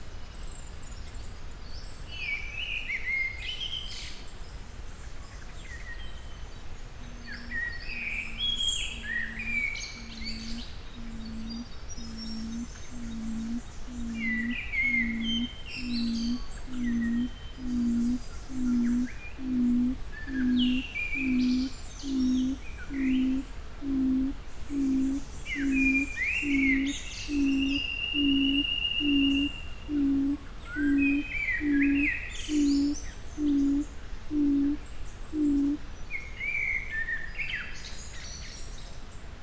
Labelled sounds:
Common Bronzewing (Phaps chalcoptera)
- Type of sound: call, dawn song
- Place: Deep Creek Conservation Park, Yankalilla, South Australia, Australia
- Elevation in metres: 170
- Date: 2021-11-28 05:28
- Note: Raw recording, no modifications